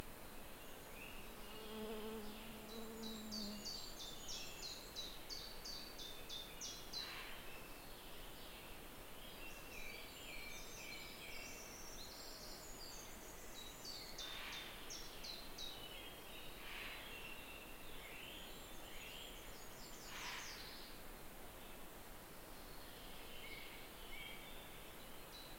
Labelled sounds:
Common Chiffchaff (Phylloscopus collybita)
- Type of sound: song
- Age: adult
- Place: Medno, Brescki rajon, Brest Region, Belarus
- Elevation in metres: 160
- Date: 2021-06-01 09:27